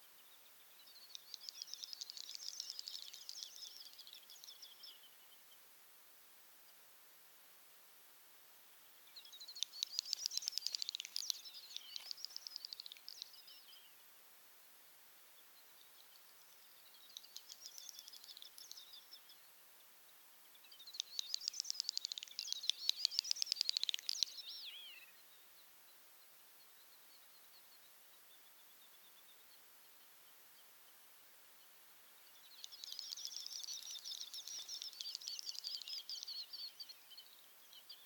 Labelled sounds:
Great Snipe (Gallinago media)
- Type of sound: song